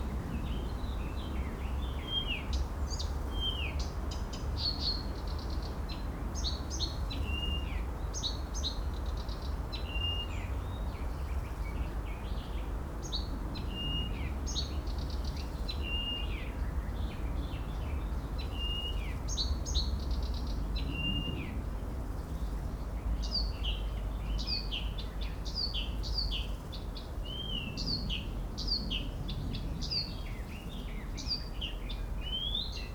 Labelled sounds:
Blyth's Reed Warbler (Acrocephalus dumetorum)
- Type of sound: song